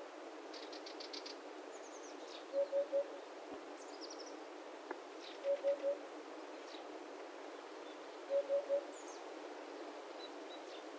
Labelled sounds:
Eurasian Hoopoe (Upupa epops)
- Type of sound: song